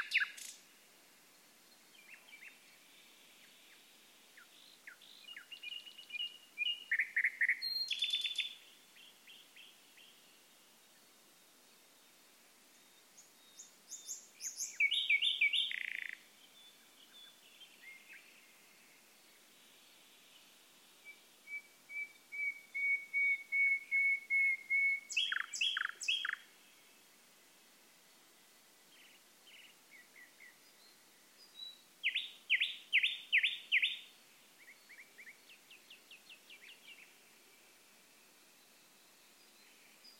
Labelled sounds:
Common Nightingale (Luscinia megarhynchos)
- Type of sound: song